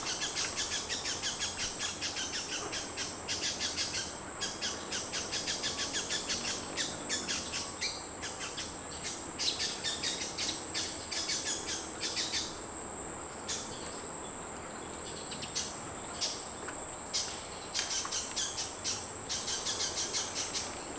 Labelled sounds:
Indonesian Honeyeater (Lichmera limbata)
- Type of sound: begging call, call
- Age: juvenile
- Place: Taman Wisata Alam Mangrove Angke Kapuk, Indonesia
- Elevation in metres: 0
- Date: 2019-06-23 08:30
- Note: Juvenile bird vocalizing Same as XC487789 HPF applied